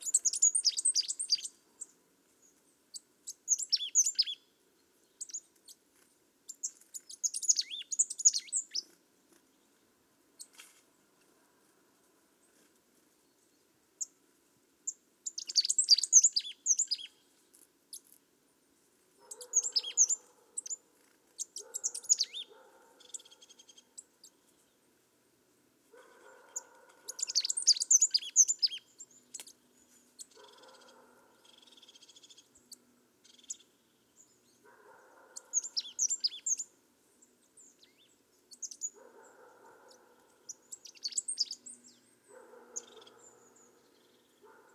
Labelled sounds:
Marsh Tit (Poecile palustris)